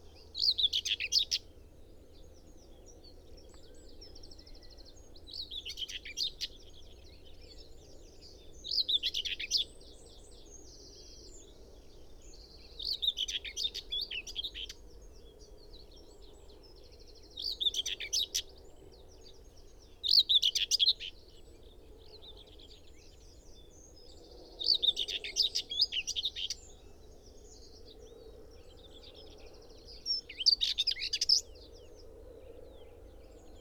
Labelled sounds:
Common Whitethroat (Curruca communis)
- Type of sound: song